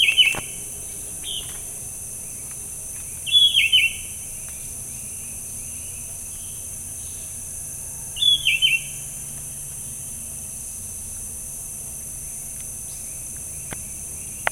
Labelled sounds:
White-breasted Wood Wren (Henicorhina leucosticta)
- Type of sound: call
- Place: La Selva Biological Station, Costa Rica
- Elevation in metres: 50
- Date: 2018-03-12 14:30